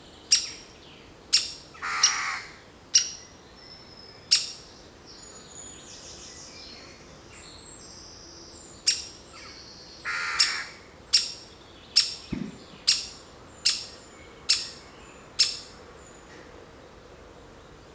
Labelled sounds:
Great Spotted Woodpecker (Dendrocopos major)